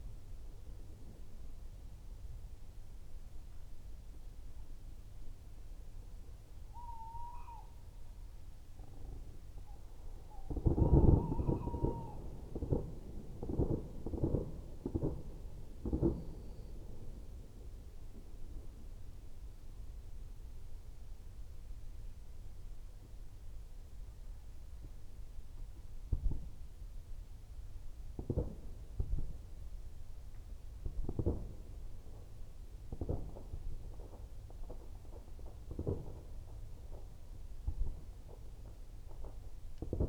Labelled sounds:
Tawny Owl (Strix aluco)
- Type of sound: call